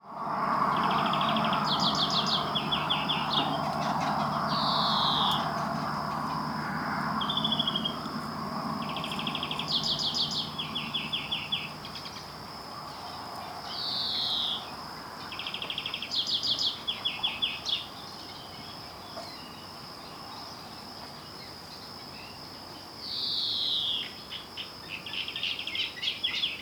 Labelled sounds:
European Greenfinch (Chloris chloris)
- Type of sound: song
- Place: Ribeira da Assêca - Ponte São Domingos, Tavira, Faro, Portugal
- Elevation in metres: 10
- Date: 2022-07-11 08:16